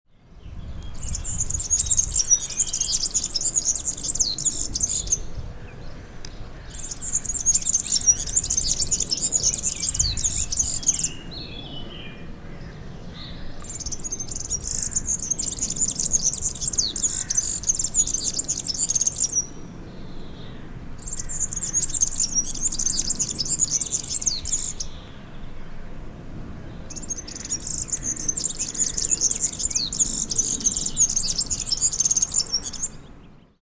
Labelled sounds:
European Serin (Serinus serinus)
- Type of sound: song
- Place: Delta de la Dranse, Haute-Savoie, France
- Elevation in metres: 380
- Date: 2013-05-02